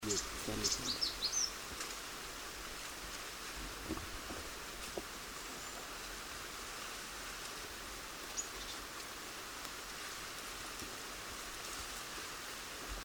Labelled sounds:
Cinereous Tit (Parus cinereus)
- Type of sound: call
- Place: devaliya lion national park, India
- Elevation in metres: 4
- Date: 2012-04-01